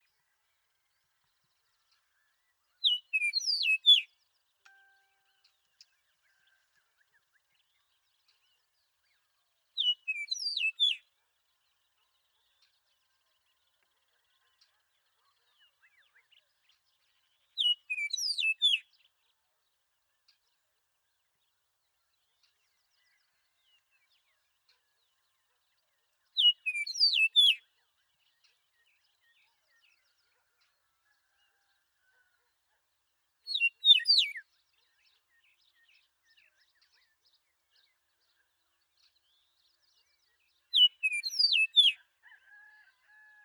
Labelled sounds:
Eastern Meadowlark (Sturnella magna)
- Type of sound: song
- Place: San Pablo Etla, San Pablo Etla, Oaxaca, Mexico
- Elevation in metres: 1700
- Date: 2021-05-04 08:30